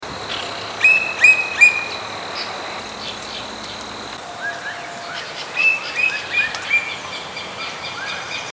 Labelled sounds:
Blond-crested Woodpecker (Celeus flavescens)
- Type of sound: call
- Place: Campo Mourao, Paraná, Brazil
- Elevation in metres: 600
- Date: 2013-07-16 17:00